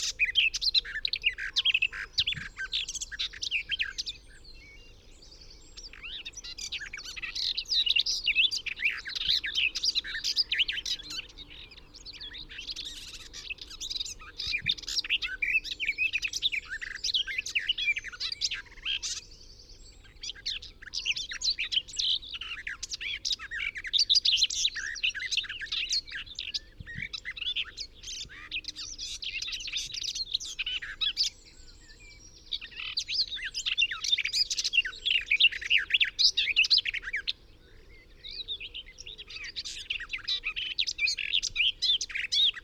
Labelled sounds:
Garden Warbler (Sylvia borin)
- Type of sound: song